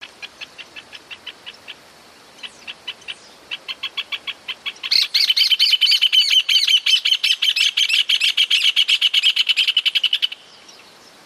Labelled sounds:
Rufous Hornero (Furnarius rufus)
- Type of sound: song
- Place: Campo Largo, Campo Largo, Parana, Brazil
- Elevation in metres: 950
- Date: 2013-08-13 08:00